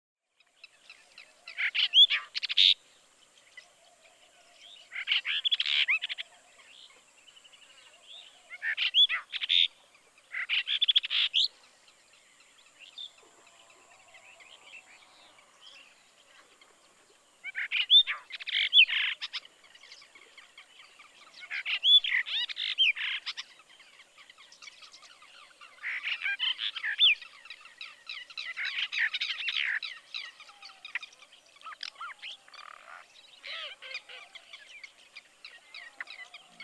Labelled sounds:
Brahminy Starling (Sturnia pagodarum)
- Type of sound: Song
- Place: Keoladeo National Park, Bharatpur, Rajasthan, India
- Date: 2019-04-06 17:00